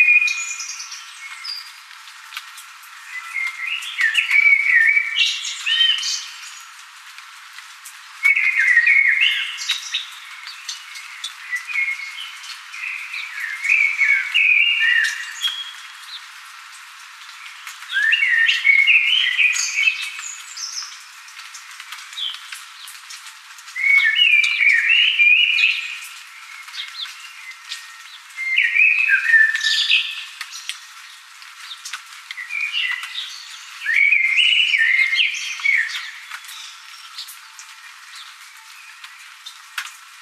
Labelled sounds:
Common Blackbird (Turdus merula)
- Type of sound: song